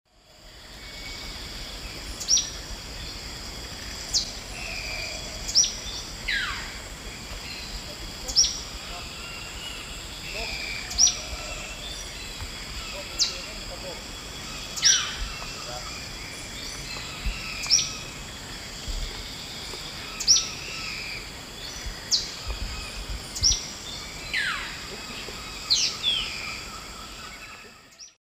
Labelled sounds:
White-lored Euphonia (Euphonia chrysopasta)
- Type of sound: call
- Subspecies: chrysopasta
- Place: Orellana: 'Maxus' road km 37 (27 km SSE Pompeya), Ecuador
- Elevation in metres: 275